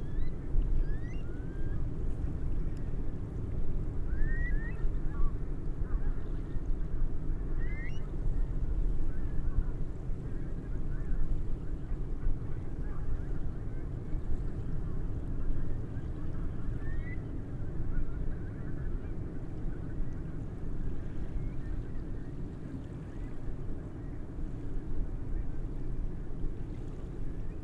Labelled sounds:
Pink-footed Goose (Anser brachyrhynchus)